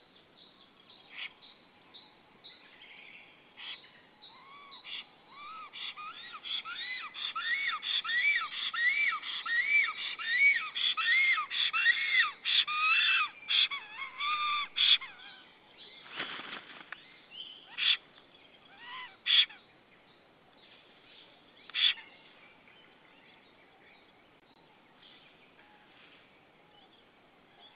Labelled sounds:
Black Stork (Ciconia nigra)
- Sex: male
- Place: Läänemaa, Estonia
- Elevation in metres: 4
- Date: 2013-04-17 09:41